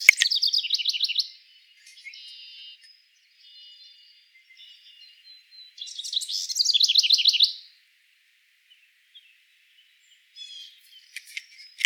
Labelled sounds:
House Wren (Troglodytes aedon)
- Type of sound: song
- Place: New Jersey (near Linden), Union County, New Jersey, United States
- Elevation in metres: 0
- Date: 2017-04-24 07:30